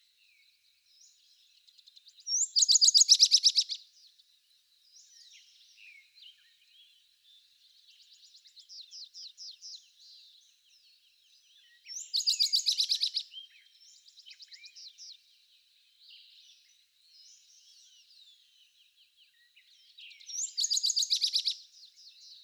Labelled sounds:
Oaxaca Sparrow (Aimophila notosticta)
- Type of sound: song